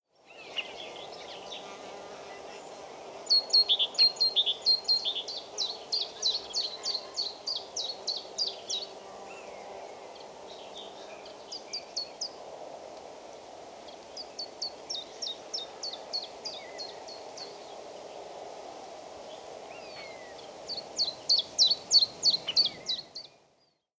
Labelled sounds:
Syrian Woodpecker (Dendrocopos syriacus)
- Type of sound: call
- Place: Valley of daffodis, Kireshi, Zakarpattia Oblast, Ukraine
- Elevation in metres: 170
- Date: 2023-04-28 13:20
- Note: High-pass filtered. sd702 + pro mini parabolic (aom5024) + vxlr pro